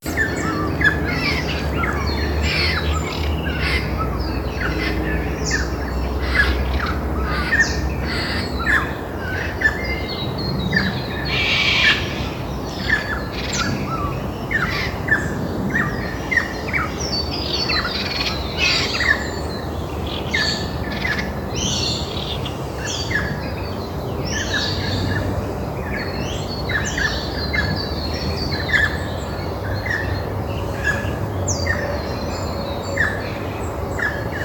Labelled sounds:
Little Friarbird (Philemon citreogularis)
- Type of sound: call
- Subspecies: citreogularis
- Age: adult
- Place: Nudgee Beach, Brisbane City, Queensland, Australia
- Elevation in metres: 0
- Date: 2020-06-24 09:16
- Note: liquid notes and squawking calls